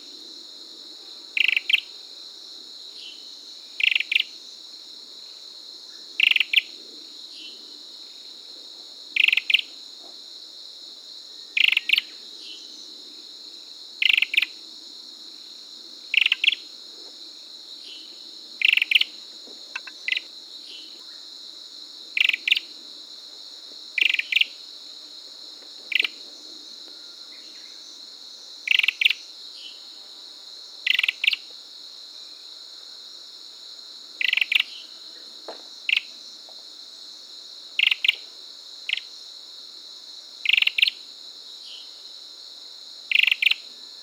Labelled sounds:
Okinawa Robin (Larvivora namiyei)
- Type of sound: call